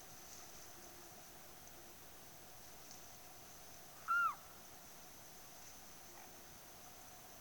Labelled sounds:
Mute Swan (Cygnus olor)
- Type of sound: call
- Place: Tacumshin Lake (East End), County Wexford, Ireland
- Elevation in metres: 0
- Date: 2024-01-14 04:30
- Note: Single clear call, probably male. Nocturnal